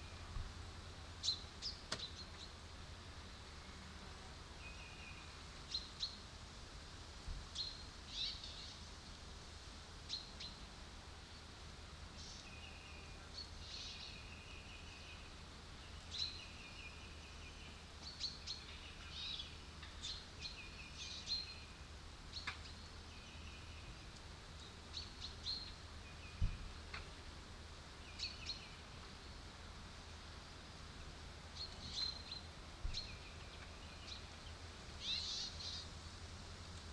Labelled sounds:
Brambling (Fringilla montifringilla)
- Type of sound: call